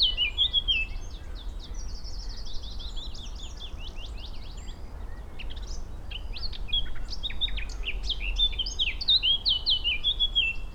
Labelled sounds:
Eurasian Blackcap (Sylvia atricapilla)
- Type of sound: song